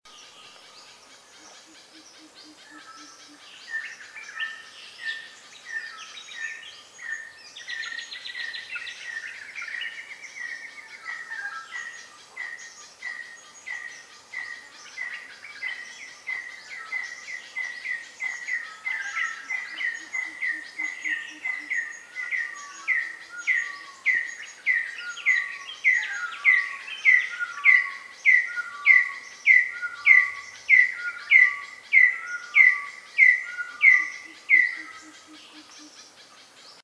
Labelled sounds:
Orange-necked Partridge (Arborophila davidi)
- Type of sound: duet, song
- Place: Gia Canh, Định Quán District, Dong Nai, Vietnam
- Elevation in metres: 130
- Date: 2023-03-24 08:30